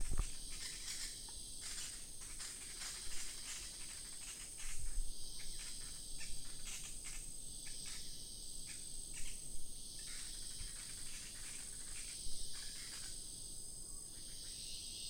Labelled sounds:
White-headed Wren (Campylorhynchus albobrunneus)
- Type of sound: call
- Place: El Valle-Utría National Park Trail, Colombia
- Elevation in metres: 100
- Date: 2017-03-29 14:00